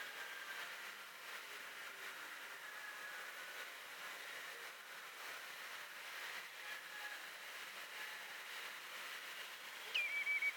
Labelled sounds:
Common Redshank (Tringa totanus)
- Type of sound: nocturnal flight call